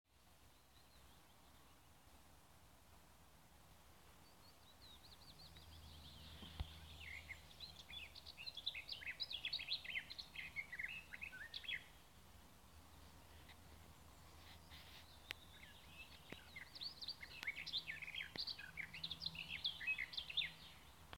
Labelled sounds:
Garden Warbler (Sylvia borin)
- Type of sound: song
- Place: Gimonäs, Umeå, Västerbottens län, Sweden
- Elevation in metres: 10
- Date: 2017-05-29 11:00
- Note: What bird is this?